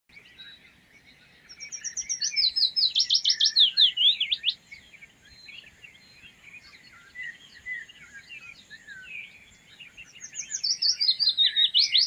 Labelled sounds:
Willow Warbler (Phylloscopus trochilus)
- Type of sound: song
- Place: Brandenburg (near Spreenhagen), Brandenburg, Germany
- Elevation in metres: 40
- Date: 2017-06-11 04:02